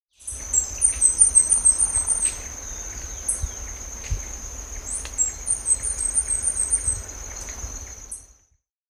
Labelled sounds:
Sao Francisco Sparrow (Arremon franciscanus)
- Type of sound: song
- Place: Caetité, Bahia., Brazil
- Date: 2010-11-25 14:33